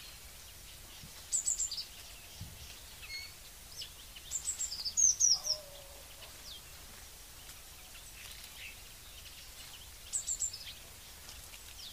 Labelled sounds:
Common Linnet (Linaria cannabina)